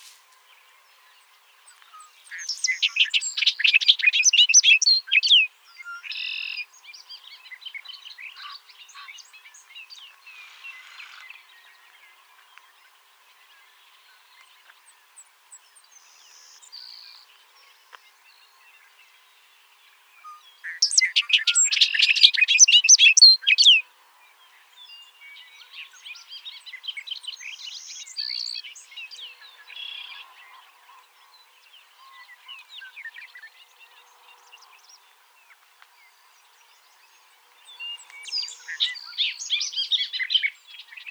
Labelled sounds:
Bobolink (Dolichonyx oryzivorus)
- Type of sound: song